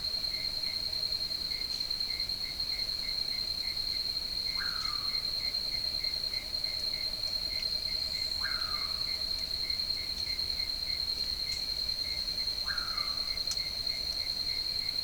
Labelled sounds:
Ocellated Poorwill (Nyctiphrynus ocellatus)
- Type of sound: song